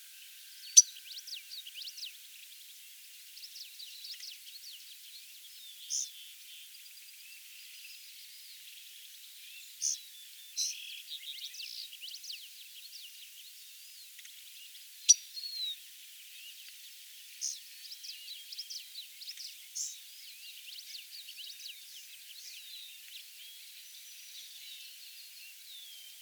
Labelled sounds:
Blue Grosbeak (Passerina caerulea)
- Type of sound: call